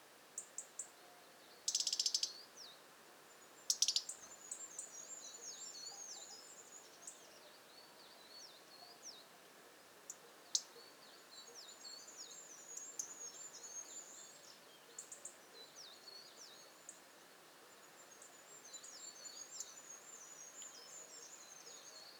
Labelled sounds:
European Robin (Erithacus rubecula)
- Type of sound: call